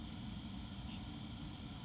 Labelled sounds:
Dickcissel (Spiza americana)
- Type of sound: nocturnal flight call
- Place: 3914 McKinley Street NW (Home 2022-Present), United States
- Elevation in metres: 100
- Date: 2023-09-16 04:35
- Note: Live monitoring